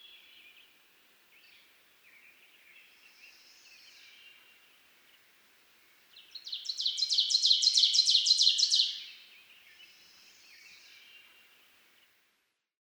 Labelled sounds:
Ovenbird (Seiurus aurocapilla)
- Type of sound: song